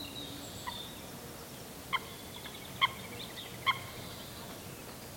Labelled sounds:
Eurasian Coot (Fulica atra)
- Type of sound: call
- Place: Paul do Boquilobo, Golegã, Santarém District, Portugal
- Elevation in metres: 20
- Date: 2016-03-08 17:00